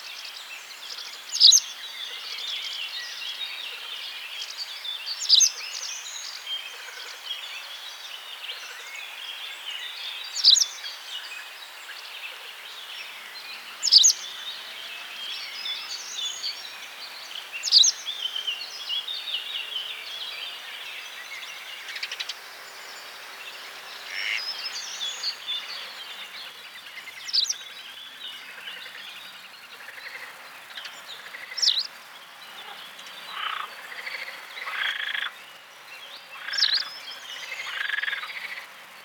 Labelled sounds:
White Wagtail (Motacilla alba)
- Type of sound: call